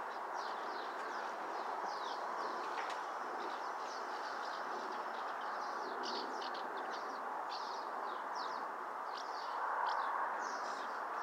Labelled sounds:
Common House Martin (Delichon urbicum)
- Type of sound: flight call